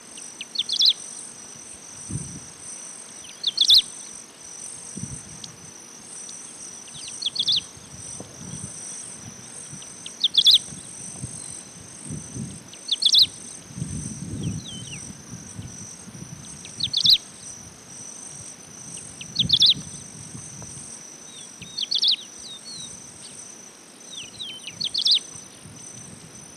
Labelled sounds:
Wedge-tailed Grass Finch (Emberizoides herbicola)
- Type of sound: song
- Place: Gran Sabana southern side, Bolivar, Venezuela
- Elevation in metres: 800
- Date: 2002-07-28 08:30
- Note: ID certainty 100%. (Archiv. tape 155 side A track 26 seq. A)